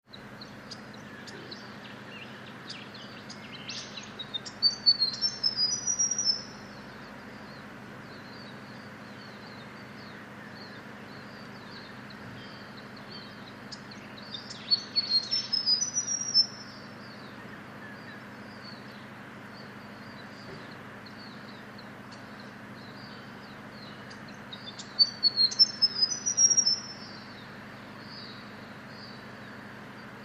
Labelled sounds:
Grey Fantail (Rhipidura albiscapa)
- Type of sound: song
- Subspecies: bulgeri
- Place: Parc Provincial de La Riviere bleue, New Caledonia, France
- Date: 2009-07-01